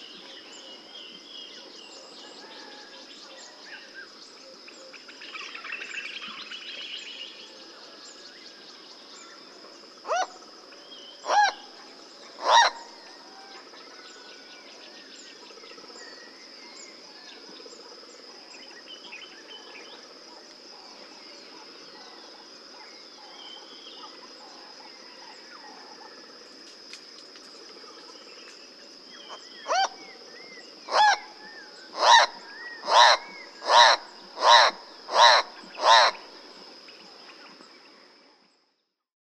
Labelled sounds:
Schalow's Turaco (Tauraco schalowi)
- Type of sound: song